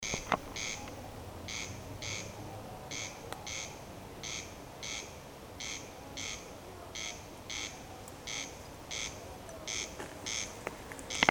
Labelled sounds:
Corn Crake (Crex crex)
- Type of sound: song
- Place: Waasmunster, Oost-Vlaanderen, Vlaanderen, Belgium
- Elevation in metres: 0
- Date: 2016-05-20 23:00